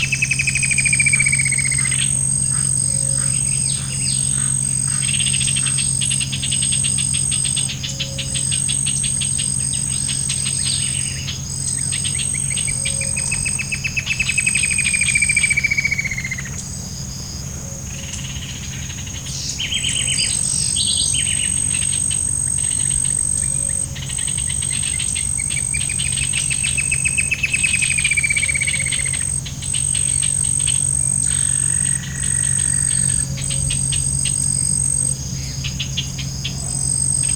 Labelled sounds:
Zimmer's Woodcreeper (Dendroplex kienerii)
- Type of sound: song